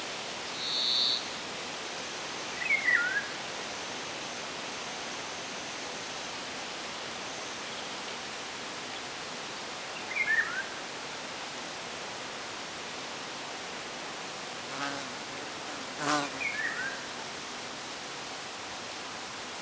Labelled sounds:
Eurasian Golden Oriole (Oriolus oriolus)
- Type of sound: song
- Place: Conceição de Tavira, Tavira, Faro, Portugal
- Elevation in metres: 40
- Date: 2019-05-10 17:01